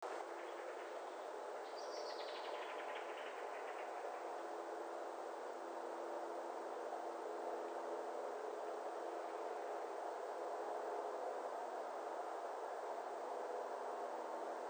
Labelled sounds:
Tawny Owl (Strix aluco)
- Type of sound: call
- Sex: female
- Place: Augsburg, Siebenbrunn-Süd north, Germany
- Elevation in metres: 500
- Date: 2016-09-14 20:00